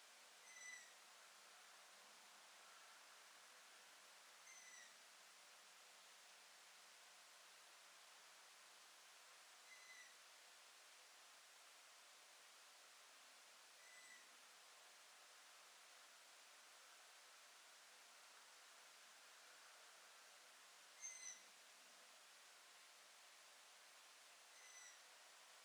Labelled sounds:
Long-eared Owl (Asio otus)
- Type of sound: call